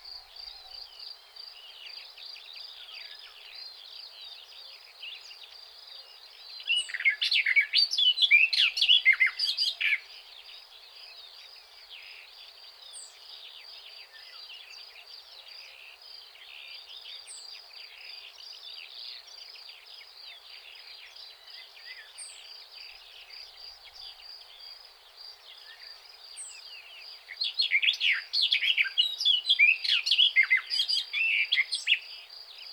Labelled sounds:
Barred Warbler (Curruca nisoria)
- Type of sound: song